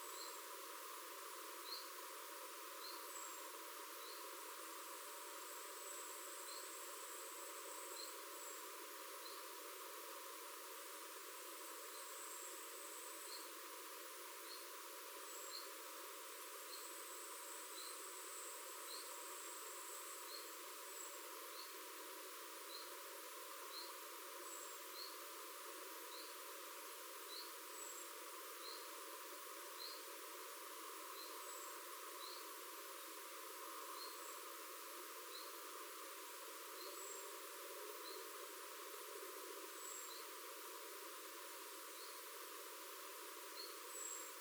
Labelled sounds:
Common Chiffchaff (Phylloscopus collybita)
- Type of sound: call